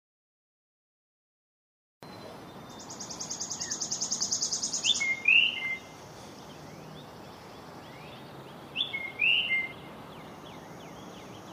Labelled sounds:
Tufted Titmouse (Baeolophus bicolor)
- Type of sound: song
- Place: Jamestown, Chautauqua County, New York, United States
- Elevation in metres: 480
- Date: 2023-06-02 05:30